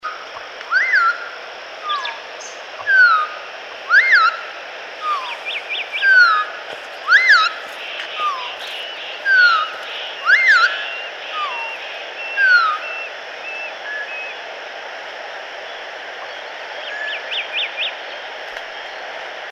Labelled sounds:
New Guinea Friarbird (Philemon novaeguineae)
- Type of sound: song
- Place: Kumul Lodge, Enga province, Papua New Guinea
- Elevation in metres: 2800
- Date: 2007-07-03 09:49
- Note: Bird not seen; my current best guess is that this is New Guinea Friarbird. Any takers out there that can shed an expert eye on this? Subsequently helped by Marc Anderson who confirmed NGF as ID. Thanks!